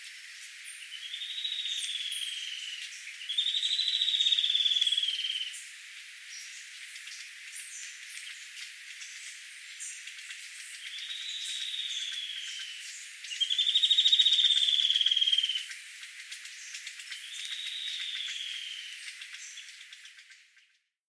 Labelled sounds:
Yellow-breasted Antwren (Herpsilochmus axillaris)
- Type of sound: song
- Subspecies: aequatorialis
- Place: Zamora, Zamora, Zamora-Chinchipe, Ecuador
- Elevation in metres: 1000
- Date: 2015-01-02 08:00
- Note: song of a pair after playback